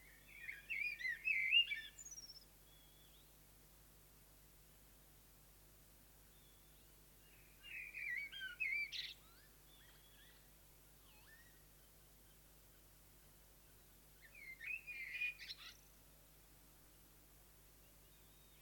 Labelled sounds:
Common Blackbird (Turdus merula)
- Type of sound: dawn song